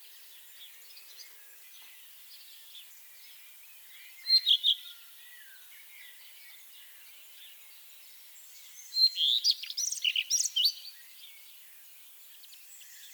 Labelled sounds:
Common Redstart (Phoenicurus phoenicurus)
- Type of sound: song